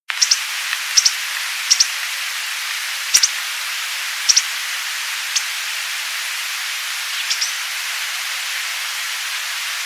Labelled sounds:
Bewick's Wren (Thryomanes bewickii)
- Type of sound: call
- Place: Golf Course Rd. wastewater treatment ponds, Holbrook, Navajo County, Arizona, United States
- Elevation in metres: 1600
- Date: 2012-10-31 12:00
- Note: Tentative ID. Sounds like Bewick's Wren, although rhythm and tone of call notes seems a little off. Amplification, low and high pass filters used in Audacity